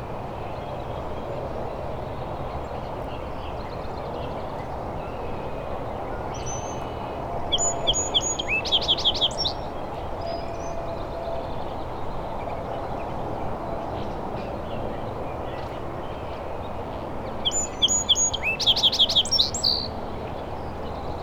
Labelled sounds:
Song Sparrow (Melospiza melodia)
- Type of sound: song